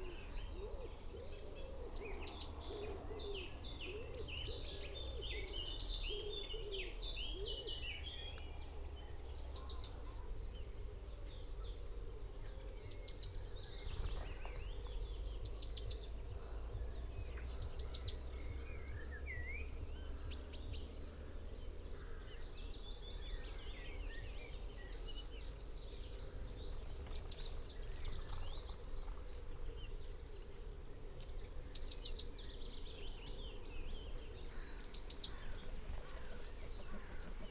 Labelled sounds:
Willow Warbler (Phylloscopus trochilus)
- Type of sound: song